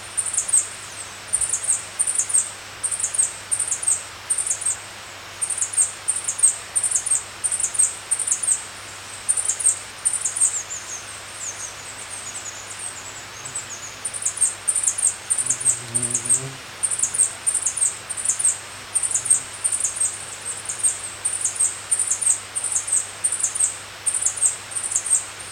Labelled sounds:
Violet-headed Hummingbird (Klais guimeti)
- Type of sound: song